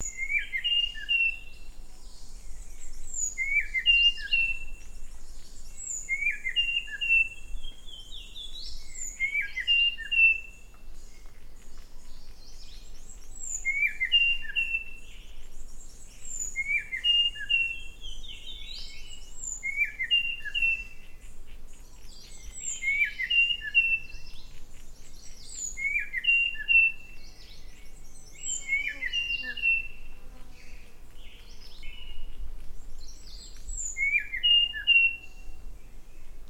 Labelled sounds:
White-breasted Wood Wren (Henicorhina leucosticta)
- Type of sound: song
- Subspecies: prostheleuca
- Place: Adolfo Ruiz Cortines, San Andres Tuxtla, Veracruz, Mexico
- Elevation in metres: 1100
- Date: 2007-06-09 13:30